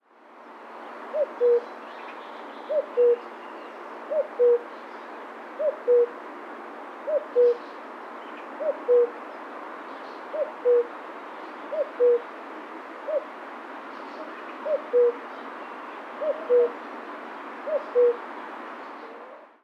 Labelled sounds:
Common Cuckoo (Cuculus canorus)
- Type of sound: song
- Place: Tychy, Tychy, śląskie, Poland
- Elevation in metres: 260
- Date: 2019-06-06 08:20
- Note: City park, high pass filter 300 Hz 48 dB, low pass filter 800 Hz 6 dB, ZOOM H1n